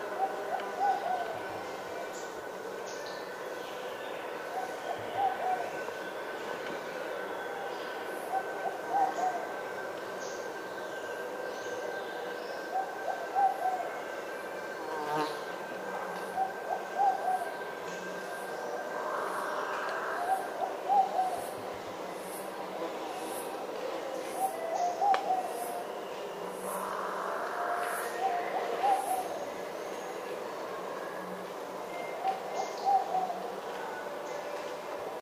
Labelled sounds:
Ruddy Pigeon (Patagioenas subvinacea)
- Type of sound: song